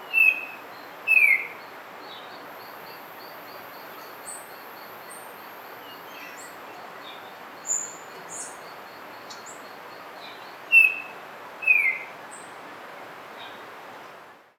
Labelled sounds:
Chestnut-backed Antbird (Poliocrania exsul)
- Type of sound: song